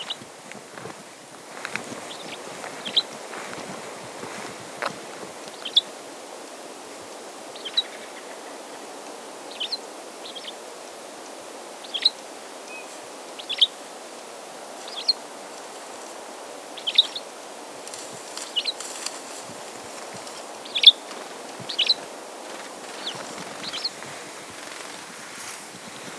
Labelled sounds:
Cassin's Finch (Haemorhous cassinii)
- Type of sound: call
- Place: Mormon Lake, Coconino County, Arizona, United States
- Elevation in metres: 2200
- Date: 2014-11-20 10:00
- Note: Bird was coming into a spring (Dairy Spring) along with good numbers of other birds. Wing flutters are from this individual. High pass filter run and amplified. Multiple Cassin's Finches present so unsure if XC282429 and XC282430 all pertain to different individuals or not